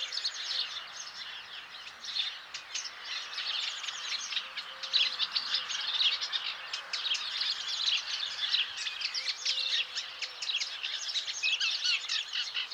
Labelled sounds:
Eurasian Reed Warbler (Acrocephalus scirpaceus)
- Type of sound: song